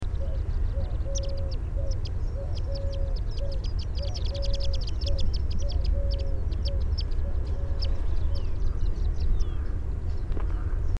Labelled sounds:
African Silverbill (Euodice cantans)
- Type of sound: call?
- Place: Jarziz Farm, Oman
- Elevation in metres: 50
- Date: 2010-01-30 10:00
- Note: calls of few perched birds, later taking off